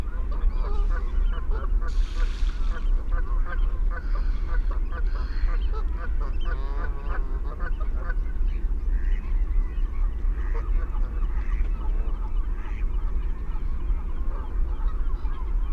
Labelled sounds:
Canada Goose (Branta canadensis)
- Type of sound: call
- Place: Suffolk Coastal District (near Gedgrave), Suffolk, England, United Kingdom
- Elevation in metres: 0
- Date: 2002-03-29